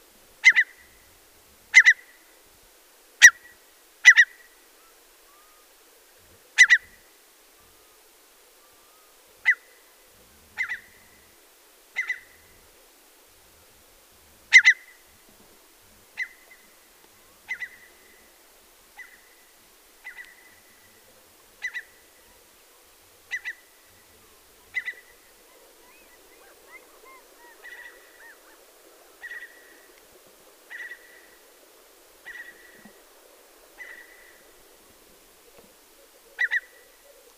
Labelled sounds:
Eurasian Whimbrel (Numenius phaeopus)
- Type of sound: call